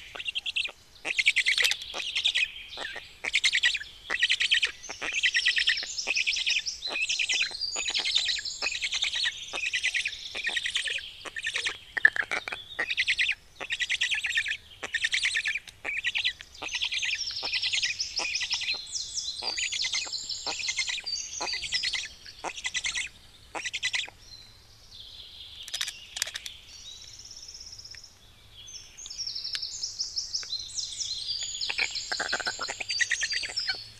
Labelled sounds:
Black Stork (Ciconia nigra)